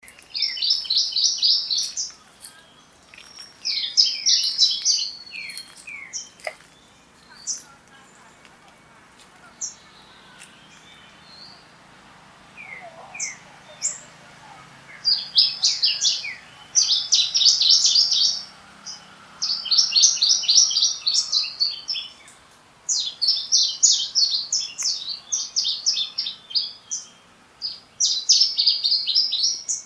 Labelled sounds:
Dusky Warbler (Phylloscopus fuscatus)
- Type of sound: song
- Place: Bang Pu, Mueang Samut Prakan District, Samut Prakan, Thailand
- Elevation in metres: 0
- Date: 2024-04-11 09:00